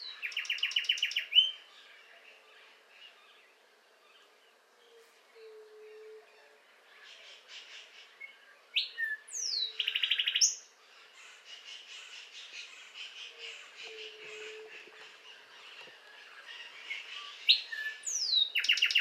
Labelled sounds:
Sinaloa Wren (Thryophilus sinaloa)
- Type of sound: song